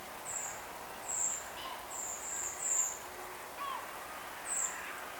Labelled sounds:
Redwing (Turdus iliacus)
- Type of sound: flight call
- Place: Bernissart, Hainaut, Wallonie, Belgium
- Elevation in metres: 20
- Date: 2021-01-27 16:00